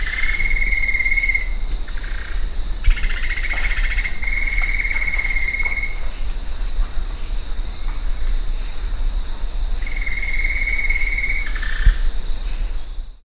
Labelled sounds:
Trilling Gnatwren (Ramphocaenus melanurus)
- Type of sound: song